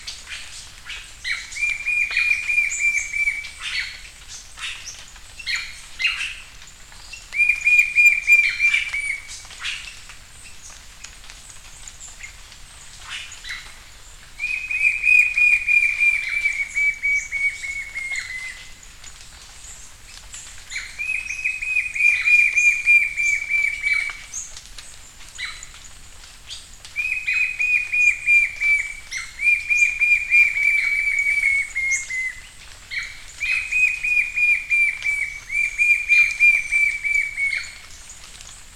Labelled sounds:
White-shouldered Fire-eye (Pyriglena leucoptera)